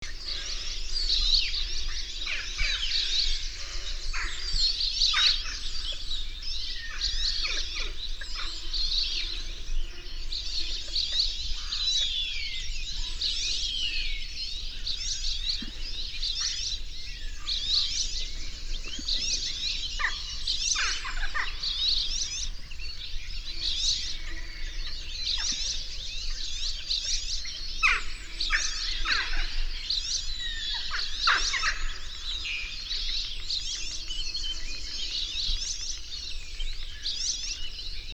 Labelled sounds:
Rock Sparrow (Petronia petronia)
- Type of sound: call
- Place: Tierra de Sepúlveda (near Villar de Sobrepeña), Segovia, Castile and León, Spain
- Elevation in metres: 950
- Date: 2012-04-04 08:30